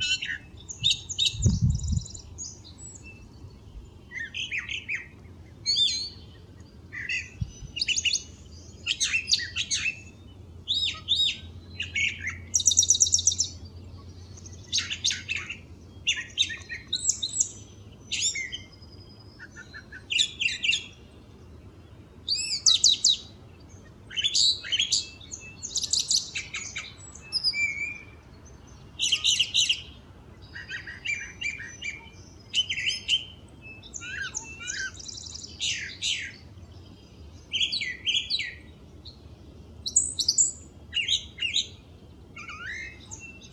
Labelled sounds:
Brown Thrasher (Toxostoma rufum)
- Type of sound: song